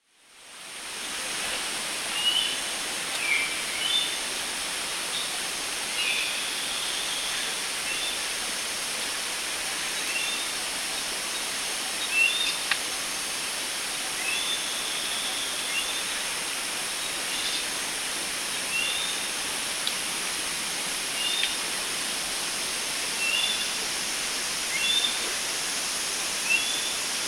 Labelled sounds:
Javan Hawk-Eagle (Nisaetus bartelsi)
- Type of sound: call
- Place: Gunung Halimun NP, West Java, Indonesia
- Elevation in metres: 1300
- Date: 2015-02-19 07:00